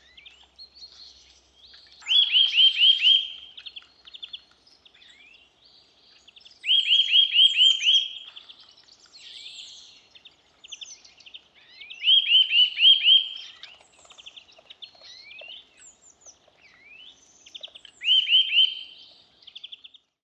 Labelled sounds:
Eurasian Nuthatch (Sitta europaea)
- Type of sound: song